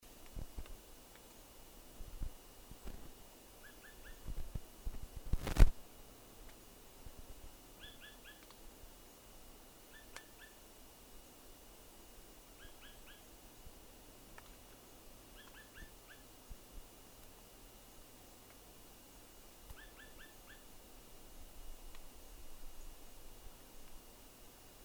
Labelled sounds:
Blackish Tapaculo (Scytalopus latrans)
- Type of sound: song
- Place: Reserva Natural Mesenia - Paramillo, Colombia
- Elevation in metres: 2100
- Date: 2012-02-13 07:32